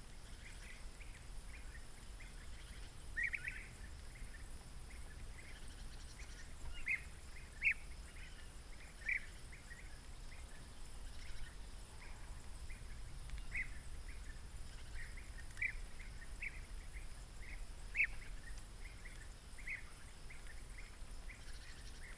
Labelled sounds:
European Bee-eater (Merops apiaster)